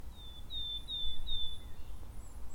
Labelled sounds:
Willow Tit (Poecile montanus)
- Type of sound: song
- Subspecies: borealis
- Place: Kanadaskogen, Bergen, Vestland, Norway
- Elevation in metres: 130
- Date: 2022-04-14 09:30